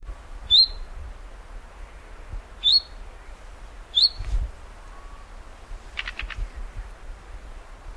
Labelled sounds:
White-browed Bush Robin (Tarsiger indicus)
- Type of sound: call
- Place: Eaglenest Wildlife Sanctuary, Arunachal Pradesh, India
- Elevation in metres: 2400
- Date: 2010-12-07